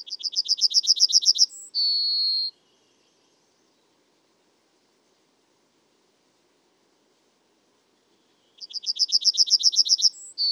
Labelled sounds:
Yellowhammer (Emberiza citrinella)
- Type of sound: song